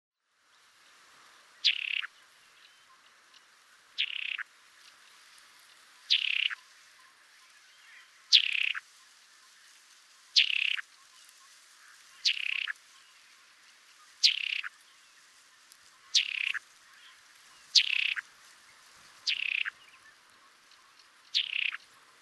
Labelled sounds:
Croaking Cisticola (Cisticola natalensis)
- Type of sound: song
- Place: Nyachisala Forest, Kakoma, Mwinilunga, Northwestern Province, Zambia
- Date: 2019-09-18 10:30